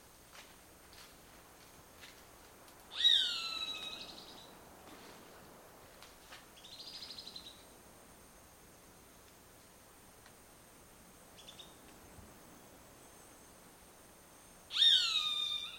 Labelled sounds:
Roadside Hawk (Rupornis magnirostris)
- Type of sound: song